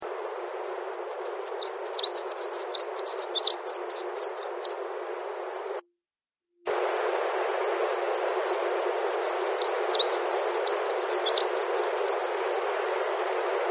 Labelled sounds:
Moustached Flowerpiercer (Diglossa mystacalis)
- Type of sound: song
- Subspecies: mystacalis
- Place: Obrajes, 40 minutes downstream from Pelechuco, La Paz, Bolivia
- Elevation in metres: 3300
- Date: 1994-01-21 10:00
- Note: Consists of two parts, taped from the same bird